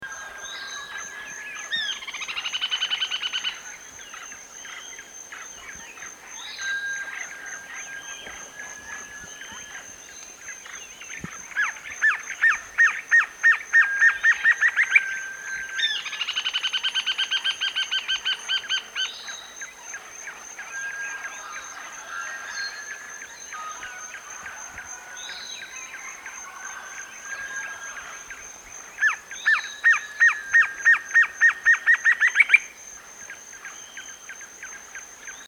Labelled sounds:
Black-crested Antshrike (Sakesphorus canadensis)
- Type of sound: call, song
- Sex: male
- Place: Amajari, State of Roraima, Brazil
- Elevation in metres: 130
- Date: 2019-02-04 07:00